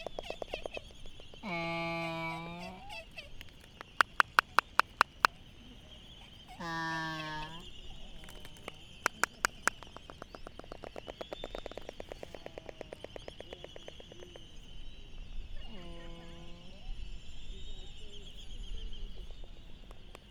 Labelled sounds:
Laysan Albatross (Phoebastria immutabilis)
- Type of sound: call